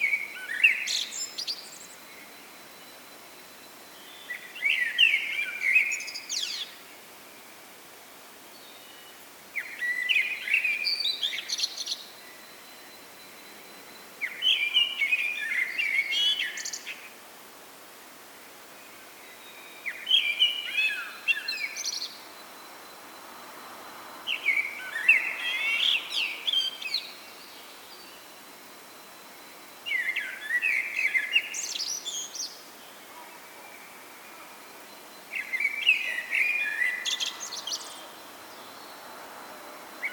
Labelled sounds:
Common Blackbird (Turdus merula)
- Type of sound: song